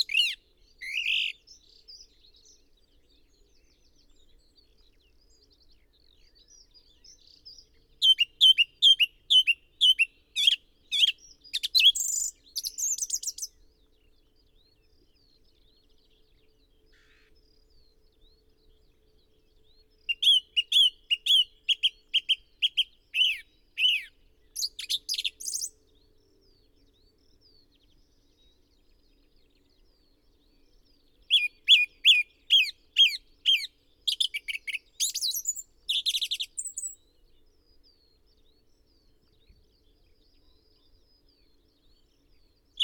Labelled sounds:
Song Thrush (Turdus philomelos)
- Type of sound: song